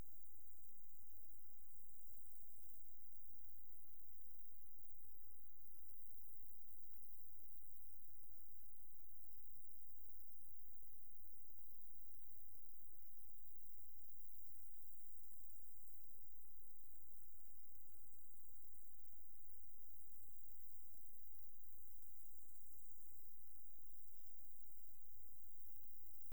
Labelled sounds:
Chorthippus biguttulus
- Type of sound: calling song
- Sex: male
- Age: adult
- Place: Vaals, Vijlen, Netherlands
- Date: 2023-09-03 12:16